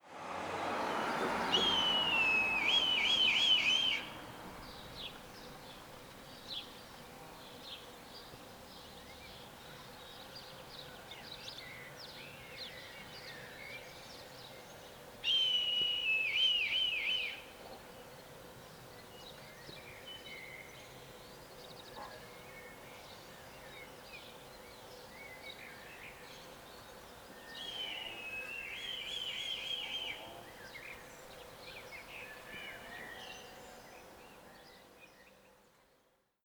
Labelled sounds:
Red Kite (Milvus milvus)
- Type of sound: flight call
- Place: Hochdorf / Enz, Baden-Württemberg, Germany
- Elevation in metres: 360
- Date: 2017-06-10 12:28
- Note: Soaring low over village